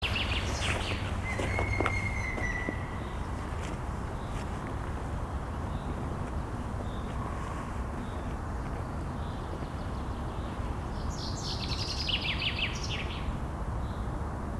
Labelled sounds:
Grey-headed Woodpecker (Picus canus)
- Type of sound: contact call, song
- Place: Cheboksary, gorod Cheboksary, Chuvashia, Russian Federation
- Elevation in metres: 180
- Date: 2015-04-16 10:00